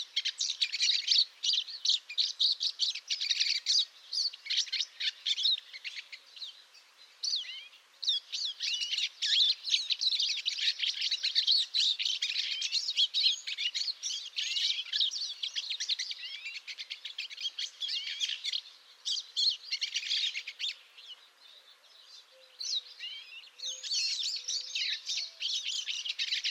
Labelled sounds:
Pine Siskin (Spinus pinus)